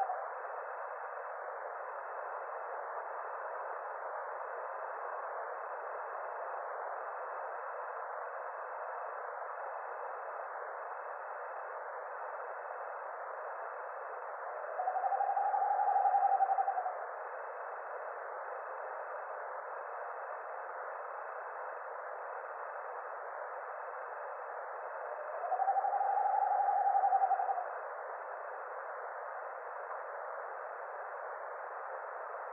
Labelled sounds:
Tawny Owl (Strix aluco)
- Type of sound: call